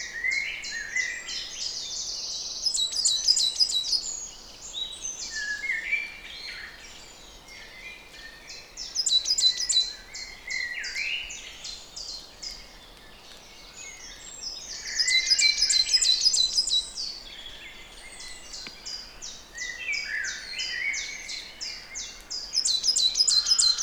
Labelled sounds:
Coal Tit (Periparus ater)
- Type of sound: song